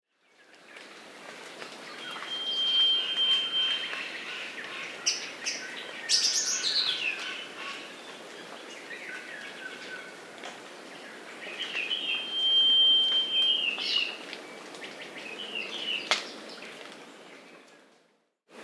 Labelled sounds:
Wattled Ploughbill (Eulacestoma nigropectus)
- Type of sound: song
- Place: Enga Province; Kumul Lodge, Papua New Guinea
- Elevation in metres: 2800
- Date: 2012-09-20 08:00